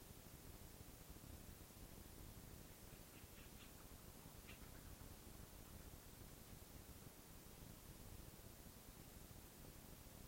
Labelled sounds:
Bare-faced Go-away-bird (Crinifer personatus)
- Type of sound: call, song
- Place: Mara Siria Camp, Mara Triangle, Kenya
- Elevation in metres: 1800
- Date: 2014-10-26 07:30